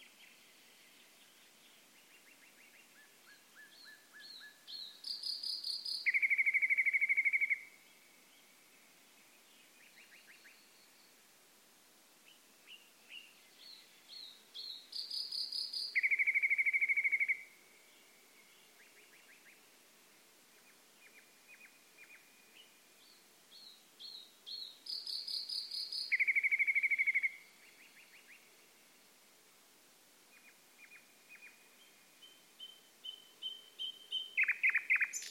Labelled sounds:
Common Nightingale (Luscinia megarhynchos)
- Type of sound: song